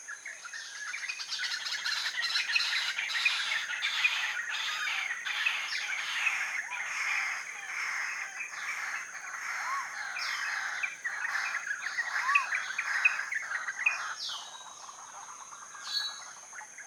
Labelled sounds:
White-breasted Waterhen (Amaurornis phoenicurus)
- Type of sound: song
- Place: Kranji Marshes, Singapore
- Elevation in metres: 10
- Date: 2023-03-19 07:00